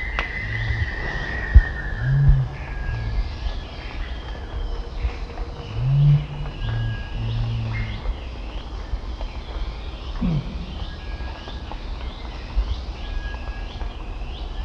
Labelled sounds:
Razor-billed Curassow (Mitu tuberosum)
- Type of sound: song